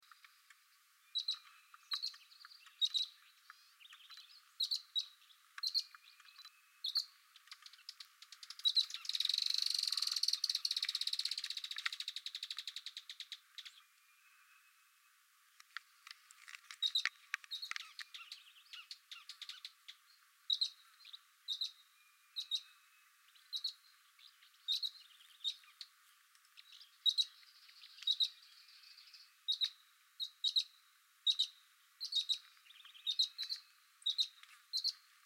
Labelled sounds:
Great Spinetail (Synallaxis hypochondriaca)
- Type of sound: song
- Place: Cajamarca, Cajamarca, Peru
- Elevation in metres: 2700
- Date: 2018-11-23 10:30